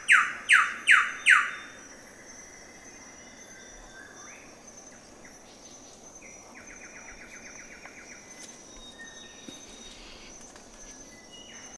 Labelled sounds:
Wilson's Bird-of-paradise (Diphyllodes respublica)
- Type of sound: song